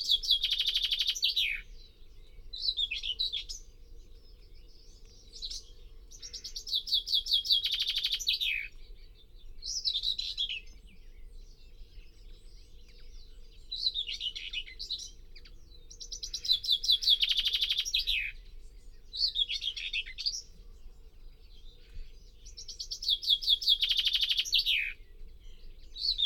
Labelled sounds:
Common Chaffinch (Fringilla coelebs)
- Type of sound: song